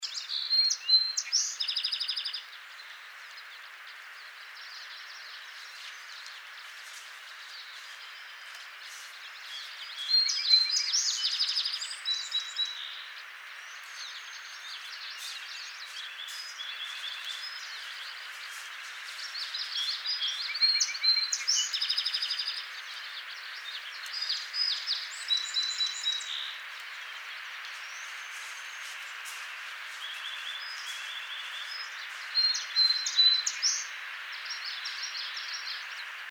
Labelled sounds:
Song Sparrow (Melospiza melodia)
- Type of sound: song
- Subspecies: inexspectata
- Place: Stewart, British Columbia, Canada
- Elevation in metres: 20
- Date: 2014-06-23 08:25
- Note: Individual No 1 counter-singing to Individual No 2; inexspectata (as used by Gibson & Kessel 2009, Birds of B.C., etc.) is what I am using for this area, subsumed by some; should not be rufina or caurina here, I think